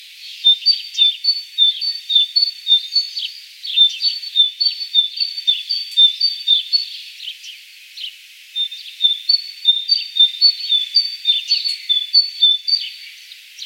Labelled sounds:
Great Tit (Parus major)
- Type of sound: song
- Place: Augsburg, Vogelmauer 13, Germany
- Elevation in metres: 480
- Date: 2016-01-09 10:00